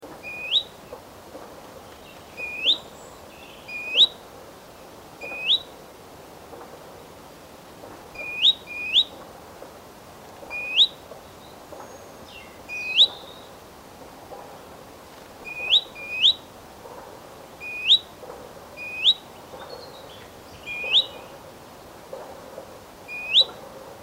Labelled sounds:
Great Tit (Parus major)
- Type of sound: call
- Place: Overveen, Bloemendaal, Noord-Holland, Netherlands
- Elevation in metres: 10
- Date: 1991-03-02 11:00